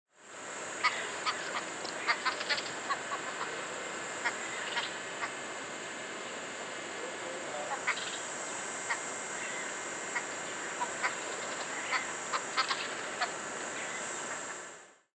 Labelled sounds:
Bare-cheeked Babbler (Turdoides gymnogenys)
- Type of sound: call
- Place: Halali camp, Etosha National Park, Namibia
- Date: 2016-11-14 8:00